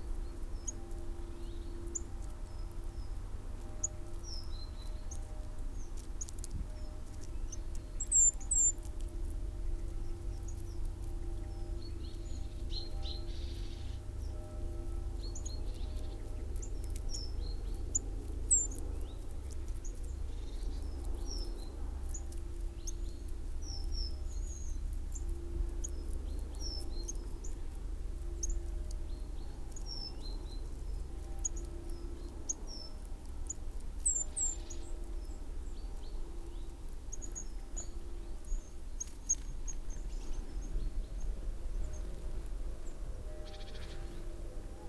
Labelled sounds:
Eurasian Treecreeper (Certhia familiaris)
- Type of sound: call